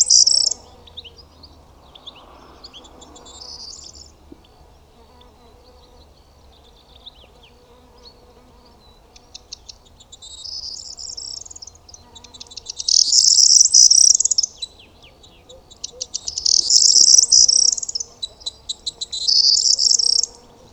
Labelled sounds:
Corn Bunting (Emberiza calandra)
- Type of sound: song